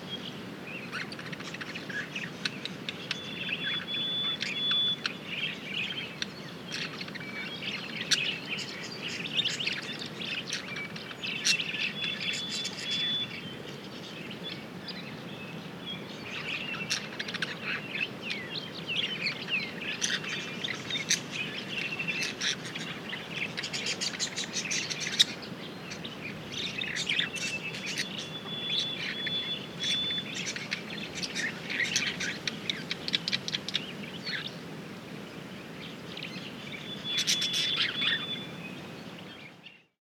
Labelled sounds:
Budgerigar (Melopsittacus undulatus)
- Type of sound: song